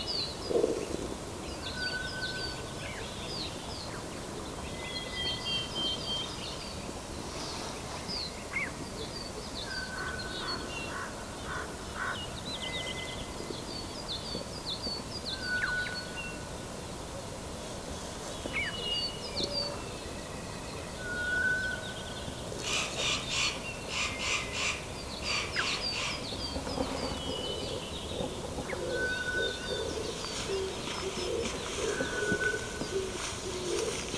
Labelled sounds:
White's Thrush (Zoothera aurea)
- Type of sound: song
- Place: Bogdain Khid, Bayanzurkh, Ulaanbaatar, Mongolia
- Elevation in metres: 1700
- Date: 2023-05-22 06:00